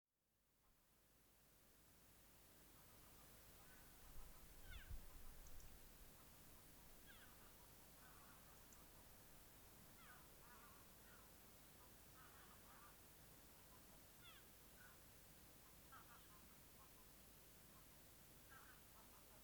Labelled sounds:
Greylag Goose (Anser anser)
- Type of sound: flight call
- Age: adult, uncertain
- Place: Rùm, Highland Council, Scotland, United Kingdom
- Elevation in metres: 10
- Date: 2021-07-20 04:27
- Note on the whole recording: Red Deer Cervus elaphus calf calling for it's mother 5 times near the beginning